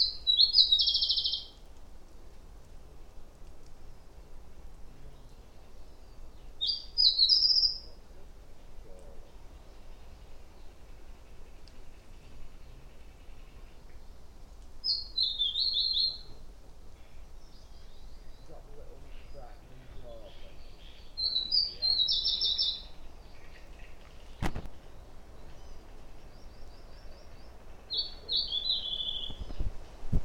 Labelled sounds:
White-spectacled Warbler (Phylloscopus intermedius)
- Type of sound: song